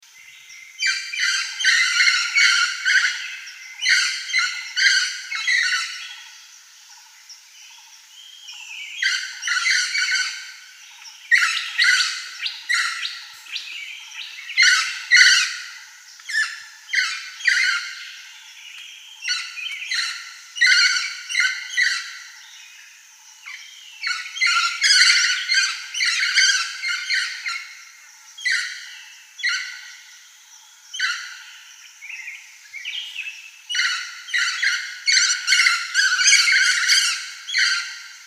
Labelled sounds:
Great Slaty Woodpecker (Mulleripicus pulverulentus)
- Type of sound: call?
- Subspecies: harterti
- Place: Cát Tiên National Park, Vietnam
- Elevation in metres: 140
- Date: 2010-03-06